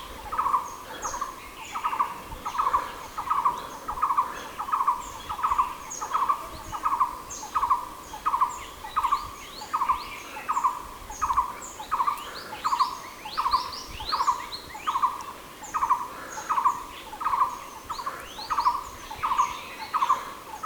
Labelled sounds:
Blue-throated Barbet (Psilopogon asiaticus)
- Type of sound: song